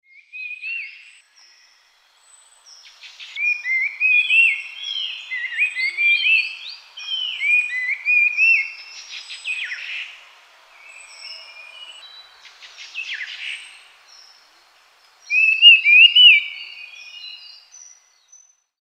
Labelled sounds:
Sulawesi Babbler (Pellorneum celebense)
- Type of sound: song
- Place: Lore Lindu National Park, Sulawesi, Indonesia
- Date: 2006-09-09